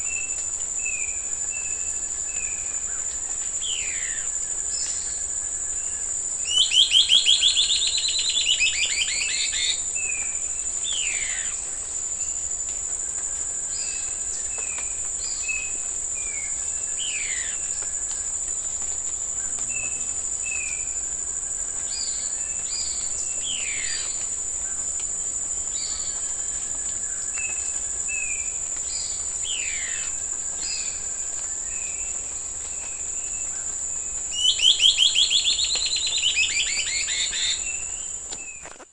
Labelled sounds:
Bicolored Antbird (Gymnopithys bicolor)
- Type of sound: song